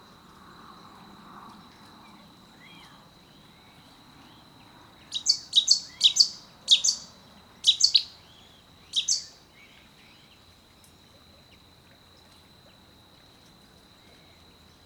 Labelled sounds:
Cetti's Warbler (Cettia cetti)
- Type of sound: song
- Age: juvenile
- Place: Santiago (near Tavira), Tavira, Faro, Portugal
- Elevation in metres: 10
- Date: 2019-02-25 18:09